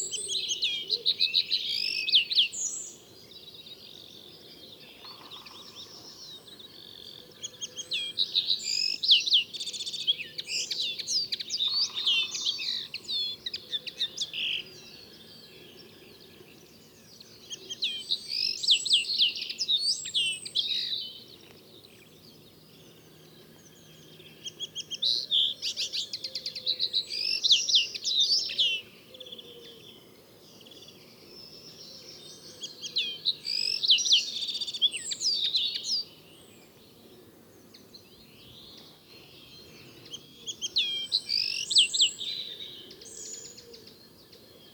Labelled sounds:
Common Linnet (Linaria cannabina)
- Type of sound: song